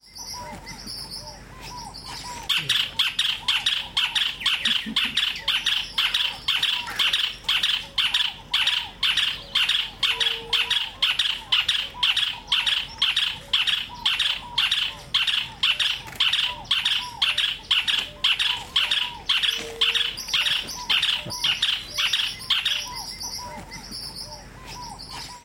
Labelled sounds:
White-bearded Flycatcher (Phelpsia inornata)
- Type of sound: song
- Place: Los Llanos, Apure, Venezuela
- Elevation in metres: 90
- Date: 2013-11-20 00:00